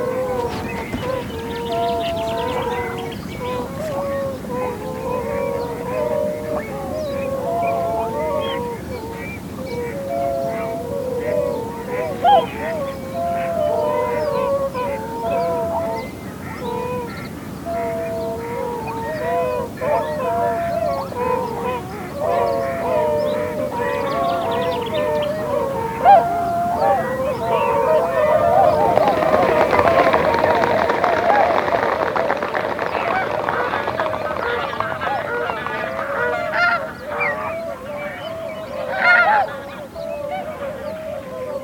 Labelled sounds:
Tundra Swan (Cygnus columbianus)
- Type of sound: call